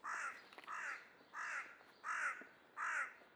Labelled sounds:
Hooded Crow (Corvus cornix)
- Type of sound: call
- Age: adult
- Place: Berlin-Kreuzberg, Mariannenplatz, Germany
- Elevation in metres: 40
- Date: 2023-06-08 06:26
- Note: SNR-Quality: C (31 dB ISO / ITU) Hooded crow (Corvus cornix): A Hooded crow calls five times (action call). Urban park enviroment with maple, poplar, basswood and plane trees, and also some bushes and lawns. Zoom F2 & LMF-2; Gain: 7 dB; NR: Yes (-6 dB); HPF: Yes; LPF: No; Weather: Fair sky, light wind ne, 19° C